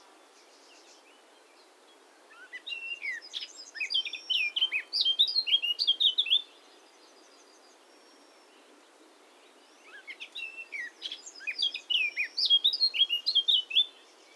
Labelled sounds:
Eurasian Blackcap (Sylvia atricapilla)
- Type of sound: song